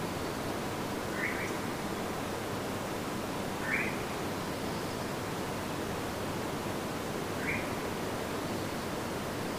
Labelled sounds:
European Nightjar (Caprimulgus europaeus)
- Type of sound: nocturnal flight call
- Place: Montpellier, Hérault, Occitanie, France
- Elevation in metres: 40
- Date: 2021-05-11 04:53